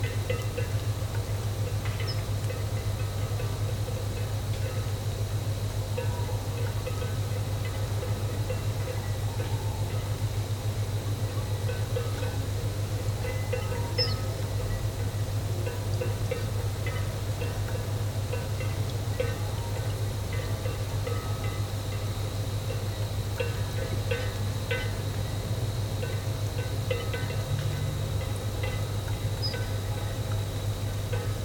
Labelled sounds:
Ortolan Bunting (Emberiza hortulana)
- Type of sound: nocturnal flight call
- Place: Sare, Pyrénées-Atlantiques, Nouvelle-Aquitaine, France
- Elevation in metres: 440
- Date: 2021-09-11 06:49
- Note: One "Tsrp", one "Tslew" and one unclassified